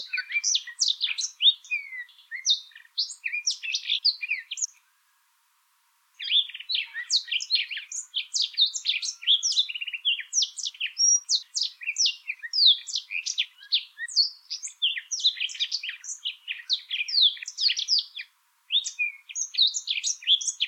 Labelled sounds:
Black-throated Canary (Crithagra atrogularis)
- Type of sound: song
- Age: adult
- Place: City of Matlosana, Southern DC, North West, South Africa
- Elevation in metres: 1400
- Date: 2020-08-10 10:00
- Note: Singing from top of thorn tree